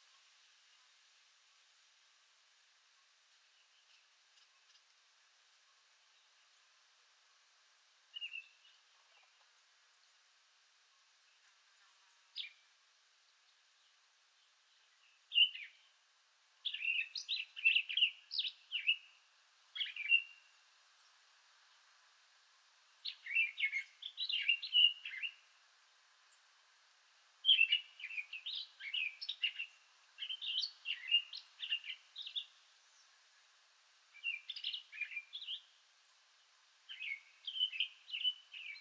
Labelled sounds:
Townsend's Solitaire (Myadestes townsendi)